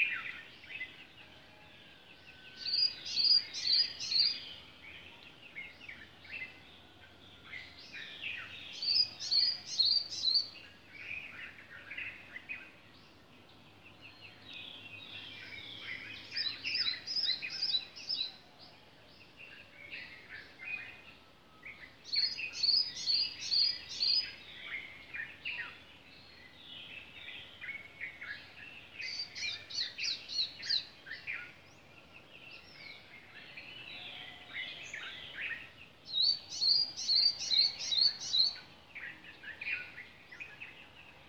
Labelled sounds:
Collared Sunbird (Hedydipna collaris)
- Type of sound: song